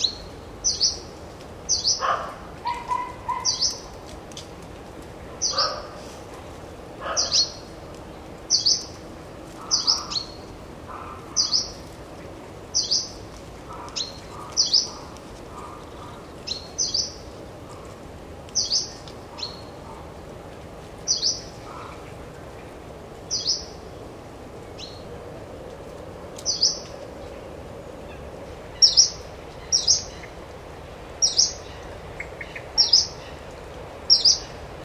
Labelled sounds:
Hume's Leaf Warbler (Phylloscopus humei)
- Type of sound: call